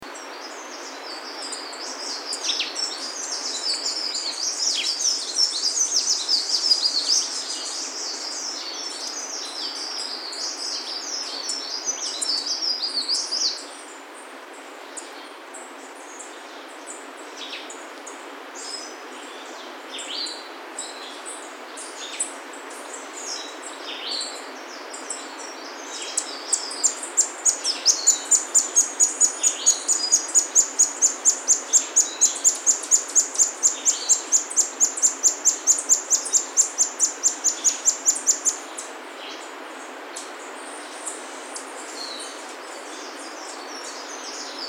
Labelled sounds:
Collared Whitestart (Myioborus torquatus)
- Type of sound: song
- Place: Las Cataratas Lodge, Copey, Dota, Provincia de Cartago, Costa Rica
- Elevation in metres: 2700
- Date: 2019-07-27 09:30
- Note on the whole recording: A flock foraging